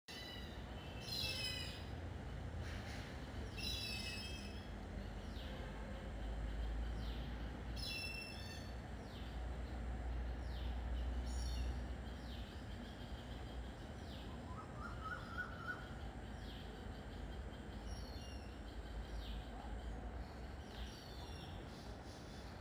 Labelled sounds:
Indian Grey Hornbill (Ocyceros birostris)
- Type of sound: call
- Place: NCL Innovation park, Pune, Maharashtra, India
- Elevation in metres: 600
- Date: 2016-11-15 17:00